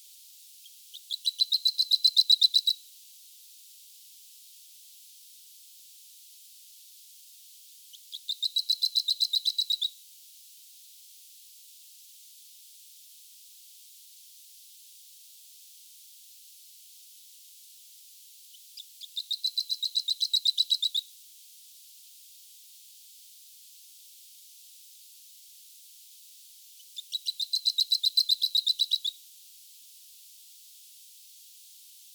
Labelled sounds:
Scale-throated Earthcreeper (Upucerthia dumetaria)
- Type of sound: song